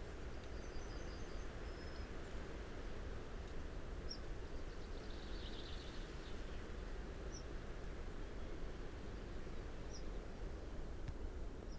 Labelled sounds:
Willow Warbler (Phylloscopus trochilus)
- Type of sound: song